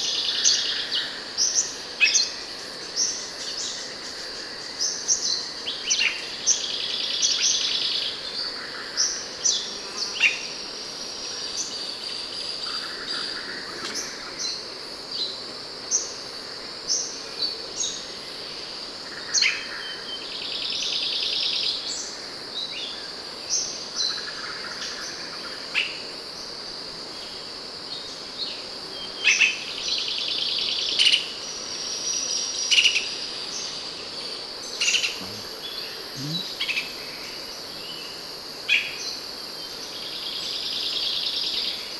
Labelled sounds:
Cinnamon Bracken Warbler (Bradypterus cinnamomeus)
- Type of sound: song